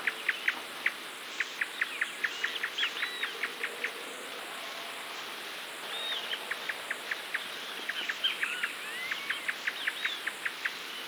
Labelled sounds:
Serra Antwren (Formicivora serrana)